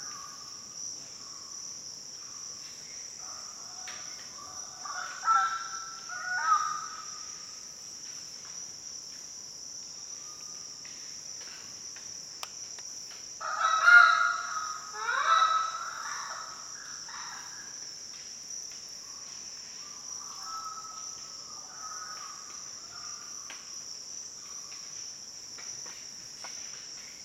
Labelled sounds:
Orange-footed Scrubfowl (Megapodius reinwardt)
- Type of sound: song